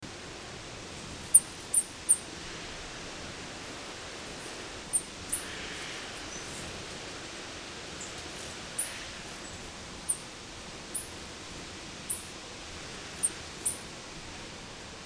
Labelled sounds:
Black-bellied Hummingbird (Eupherusa nigriventris)
- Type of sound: call
- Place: Cataratas del Toro, Alajuela, Costa Rica
- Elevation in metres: 1300
- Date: 2014-02-04 08:30
- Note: natural vocalization; calls from a male bird visiting a feeder at very close range. Surrounding habitat was dense secondary foothill forest. Lots of background noise from a nearby waterfall